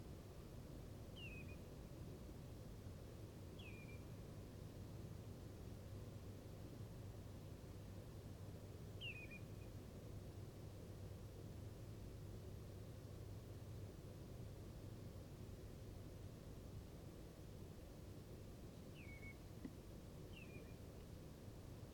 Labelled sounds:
Common Redshank (Tringa totanus)
- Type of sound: nocturnal flight call
- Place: Arrondissement de Caen (near Feuguerolles-Bully), Calvados, Normandie, France
- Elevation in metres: 60
- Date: 2022-08-31 02:38